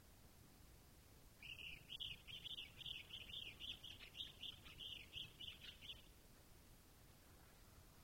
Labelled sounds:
Yellow-bellied Elaenia (Elaenia flavogaster)
- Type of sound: call
- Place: Mindo, Pichincha, Ecuador
- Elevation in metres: 1200